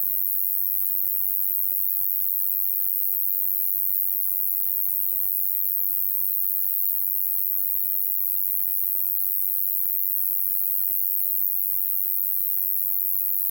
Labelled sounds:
Large Conehead (Ruspolia nitidula)
- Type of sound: calling song